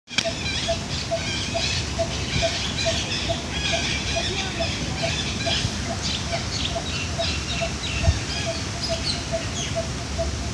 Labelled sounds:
Red-breasted Parakeet (Psittacula alexandri)
- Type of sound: flight call
- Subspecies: fasciata
- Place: Tambon Bang Sri Muang, Amphoe Mueang Nonthaburi, Chang Wat Nonthaburi, Thailand
- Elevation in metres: 0
- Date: 2017-12-21 14:30
- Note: One bird started the flight call,some individuals followed the act